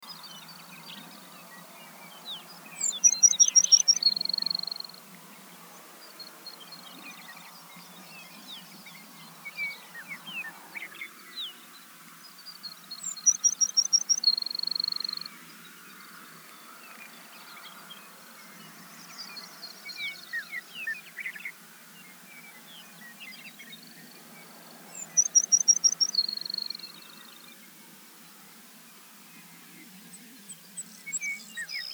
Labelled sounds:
Baird's Sparrow (Centronyx bairdii)
- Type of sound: song
- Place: BLM grasslands, north of Glasgow, Valley County, Montana, United States
- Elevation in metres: 850
- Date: 2017-05-30 06:52